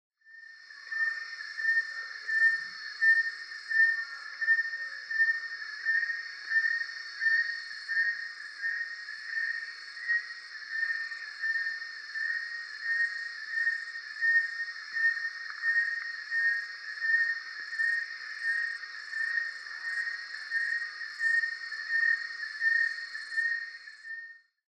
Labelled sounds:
Helmeted Guineafowl (Numida meleagris)
- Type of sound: call
- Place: North of Chiengi, Luapula province, Zambia
- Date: 2016-09-19 09:00